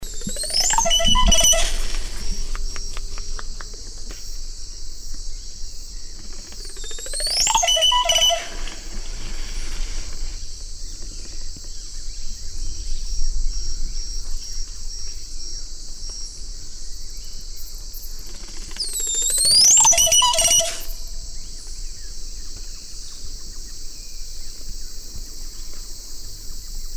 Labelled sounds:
Green Oropendola (Psarocolius viridis)
- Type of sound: song
- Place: 10km southeast of Borba, AM, Brazil
- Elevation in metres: 40
- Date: 2004-08-11 15:52
- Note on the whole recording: terra firme forest - natural song of single bird, leaning forward and flapping wings with each vocalization